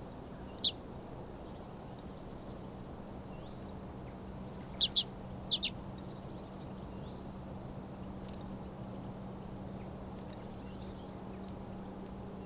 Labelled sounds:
Common Redpoll (Acanthis flammea)
- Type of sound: call